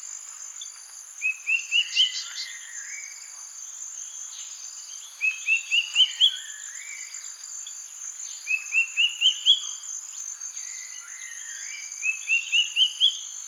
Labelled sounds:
Square-tailed Drongo-Cuckoo (Surniculus lugubris)
- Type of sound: song